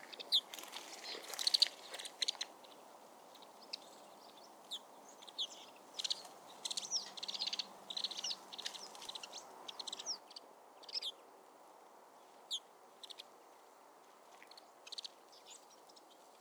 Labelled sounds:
Lapland Longspur (Calcarius lapponicus)
- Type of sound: flight call
- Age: juvenile
- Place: Degernäs, Umeå, Västerbottens län, Sweden
- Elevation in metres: 10
- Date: 2018-08-27 07:00
- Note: Composite of three consequitive tracks